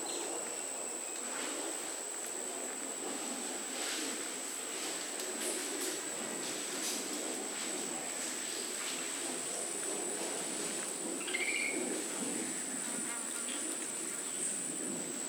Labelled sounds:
Zimmer's Tody-Tyrant (Hemitriccus minimus)
- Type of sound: song